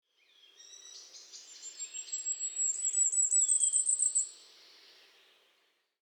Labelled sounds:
Common Firecrest (Regulus ignicapilla)
- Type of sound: song
- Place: Borgholm Municipality, Kalmar County, Sweden
- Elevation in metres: 0
- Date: 2022-05-23 20:00